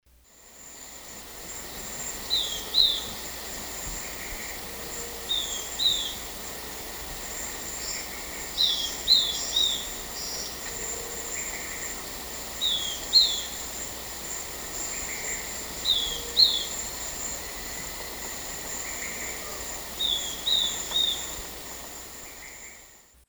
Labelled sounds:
Grey-breasted Flycatcher (Lathrotriccus griseipectus)
- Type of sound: song
- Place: Los Ríos: 'Río Palenque Science Center', Ecuador
- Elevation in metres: 300